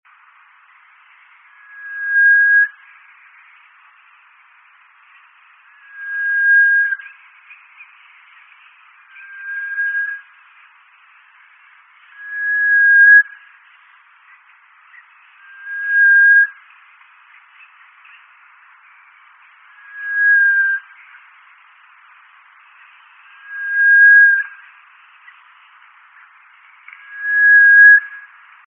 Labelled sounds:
Hook-billed Vanga (Vanga curvirostris)
- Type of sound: song
- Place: Tsingy de Bemaraha, Madagascar
- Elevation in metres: 340
- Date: 2012-10-25